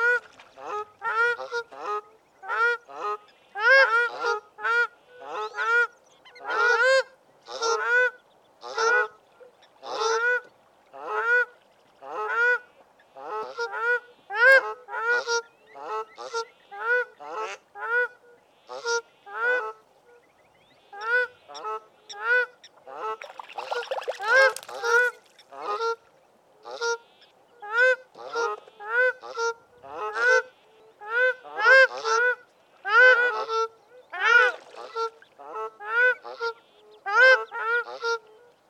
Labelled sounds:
South African Shelduck (Tadorna cana)
- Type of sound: call